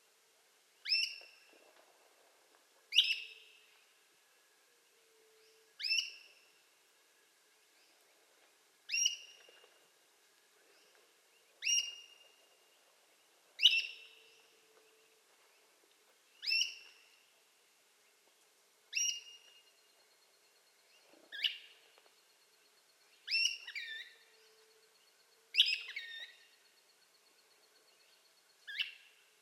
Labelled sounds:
Nutting's Flycatcher (Myiarchus nuttingi)